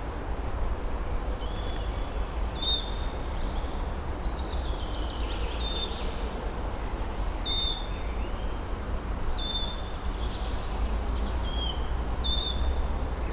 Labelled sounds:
Wood Warbler (Phylloscopus sibilatrix)
- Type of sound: call